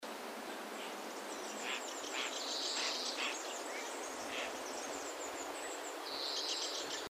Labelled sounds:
Eurasian Hoopoe (Upupa epops)
- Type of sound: flight call
- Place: lora del río, sevilla, andalucía, Spain
- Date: 2015-04-16
- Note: Near there is a nesting pair. Open mediterranean forest with quercus sp., Olea Europaea and Pinus Pinea with bush of cistus Sp., jenista sp., mirtus comunis, pistacia lentiscus, etc. Este ejemplar en vuelo posiblemente pertenezca a una pareja que anida cerca. El lugar es un viejo olivar avandonado que fue, además, arrasado por el fuego. Muchos de los árboles están volviendo a rebrotar desde la raíz o están dañados aunque vivos. El lugar está siendo colonizado por el bosque mediterráneo pues hay alguna quercínea y sobre todo algunos pinos grandes y vetoños de éstos. Igualmente hay mucho matorral de zarza, aulaga, lentisco, mirto, algún palmito también, torbisco, esparraguera, y sobre todo jara, que es una reconocida colonizadora de suelos incendiados